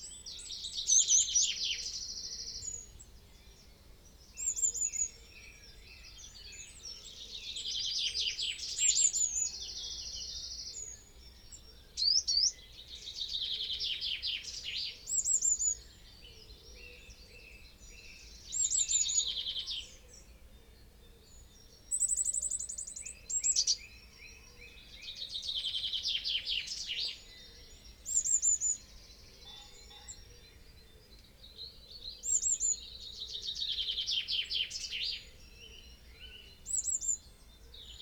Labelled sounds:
Coal Tit (Periparus ater)
- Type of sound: call